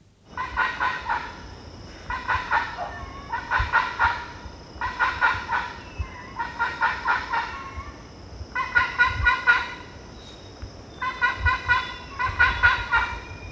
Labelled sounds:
Red-throated Caracara (Ibycter americanus)
- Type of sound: call
- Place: Cocha Cashu Biological Station, Manu National Park, Peru
- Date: 2001-08-25
- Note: series of calls given by single bird. Habitat: Evergreen lowland forest, Flood plain forest. Ref: CC4B19